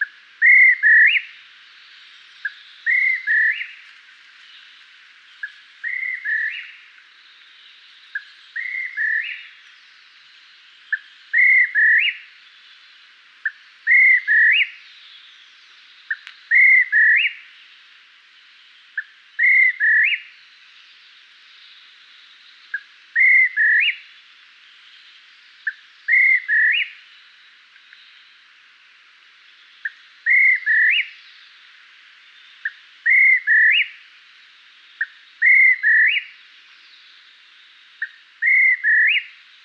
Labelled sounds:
Dusky Nightjar (Antrostomus saturatus)
- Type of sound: song